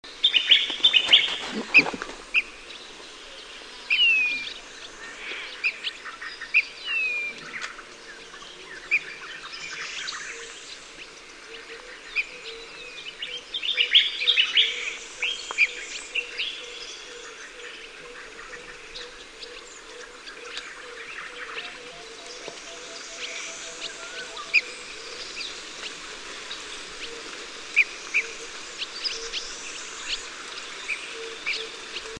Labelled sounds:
Rosy Bee-eater (Merops malimbicus)
- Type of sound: flight call, flight calls
- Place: feeder road to Sushen Forest, Ghana
- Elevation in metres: 135
- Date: 2016-01-15 10:27